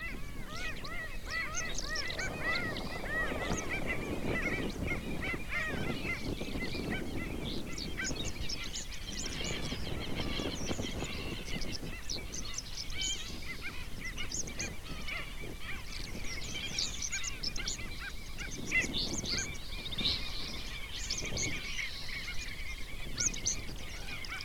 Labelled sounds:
White-backed Stilt (Himantopus melanurus)
- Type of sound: call
- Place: Mostardas area, Rio Grande do Sul, Brazil
- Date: 2005-08-03 07:30
- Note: ID certainty 100%. (Archiv. tape 379 side B track 19 seq. A)